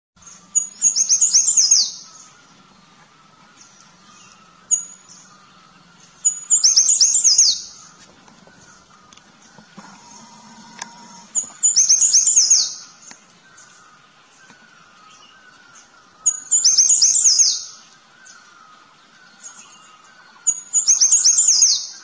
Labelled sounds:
Yellow-vented Warbler (Phylloscopus cantator)
- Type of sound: song
- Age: adult
- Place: Lonku Khasmahal, Darjeeling, West Bengal, India
- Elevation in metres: 700
- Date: 2018-12-18 10:00